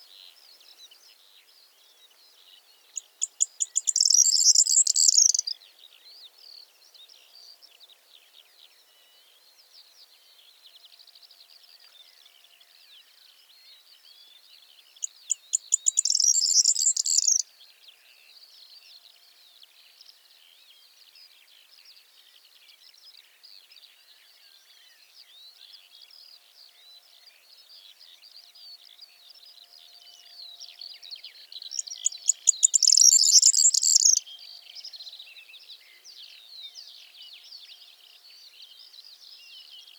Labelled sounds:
Corn Bunting (Emberiza calandra)
- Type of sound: song
- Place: Ostvorpommern (near Neuenkirchen), Mecklenburg-Vorpommern, Germany
- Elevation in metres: 0
- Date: 2021-06-14 20:40
- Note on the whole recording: bird sat on the top of a hawthorn bush, about 7m over ground; Tascam DR-100 MKiii + 40cm parabola; wav: 48 kHz 24 bit; 1m47s; mp3: 320 kbps; HP 1000Hz 12 dB; 1m47s